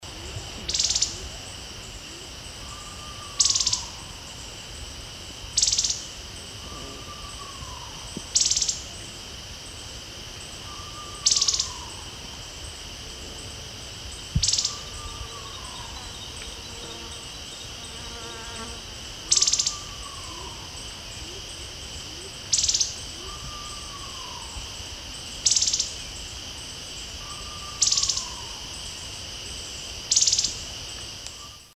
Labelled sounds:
Dwarf Longbill (Oedistoma iliolophus)
- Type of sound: call
- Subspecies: iliolophus
- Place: Varirata National Park, National Capital District, Papua New Guinea
- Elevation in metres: 750
- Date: 2007-01-02 10:25
- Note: Seen. Ref.: NK (A 592-603)